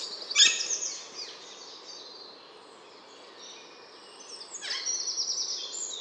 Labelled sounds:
Alexandrine Parakeet (Psittacula eupatria)
- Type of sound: call
- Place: Antony, Hauts-de-Seine, Île-de-France, France
- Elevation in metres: 60
- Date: 2021-03-14 07:30